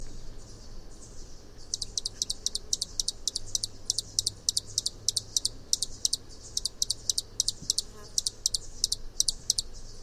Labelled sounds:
White-eared Hummingbird (Basilinna leucotis)
- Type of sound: call
- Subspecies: borealis
- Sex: male
- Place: Mex, Jalisco, Volcano de Colima, Mexico
- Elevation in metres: 3700
- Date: 2017-01-07 15:00
- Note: wildtronics mono amplified DR05 foraging in reddish flowers